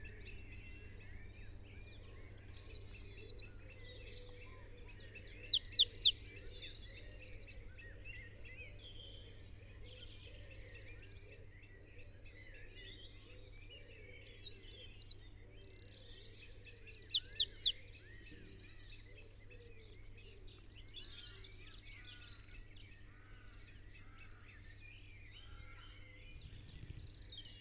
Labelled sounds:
Eurasian Wren (Troglodytes troglodytes)
- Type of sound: song
- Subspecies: troglodytes
- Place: Ryedale District, (near Helperthorpe), North Yorkshire, England, United Kingdom
- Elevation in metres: 80
- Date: 2019-03-27 05:24